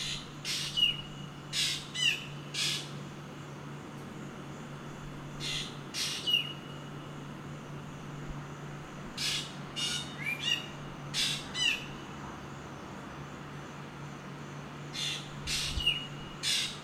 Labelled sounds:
Black Drongo (Dicrurus macrocercus)
- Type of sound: song